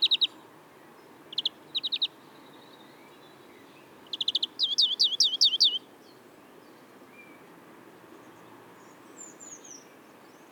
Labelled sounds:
European Greenfinch (Chloris chloris)
- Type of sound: song